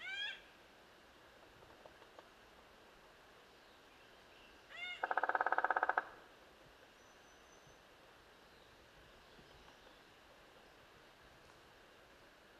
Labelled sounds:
Acorn Woodpecker (Melanerpes formicivorus)